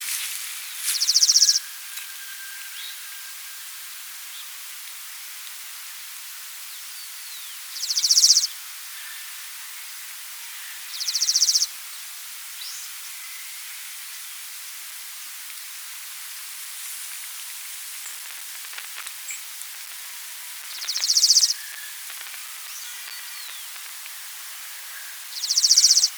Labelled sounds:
Band-tailed Seedeater (Catamenia analis)
- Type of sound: song
- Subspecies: soderstromi
- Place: Quito Canton, Distrito Metropolitano de Quito, Pichincha, Ecuador
- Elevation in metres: 2800
- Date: 2012-03-16 17:25